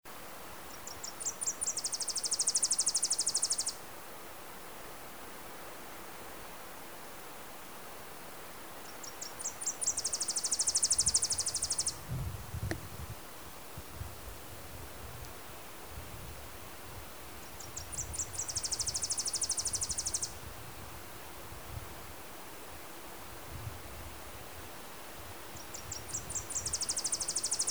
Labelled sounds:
Tennessee Warbler (Leiothlypis peregrina)
- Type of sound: song
- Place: Réserve faunique des Chic-Chocs, PN Gaspésie, Quebec, Canada
- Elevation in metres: 600
- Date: 2006-06-28 09:40
- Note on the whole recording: Response to playback from a bird below canopy height in Betula amid short spruce woodland